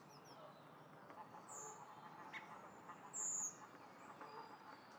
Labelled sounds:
Redwing (Turdus iliacus)
- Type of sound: flight call
- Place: West Park, Wolverhampton, United Kingdom
- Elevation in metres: 130
- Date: 2024-02-11 08:55